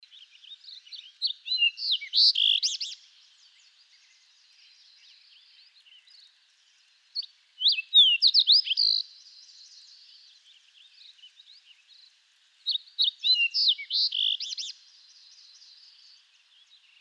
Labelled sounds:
Slate-colored Fox Sparrow (Passerella schistacea)
- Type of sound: imitation, song, mimicry/imitation
- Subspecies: canescens
- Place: Kingston Canyon, Toiyabe Range, Nevada, United States
- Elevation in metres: 2100
- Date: 2018-06-06 05:12